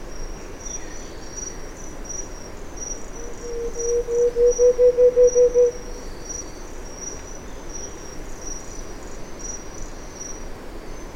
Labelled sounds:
Variegated Antpitta (Grallaria varia)
- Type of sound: song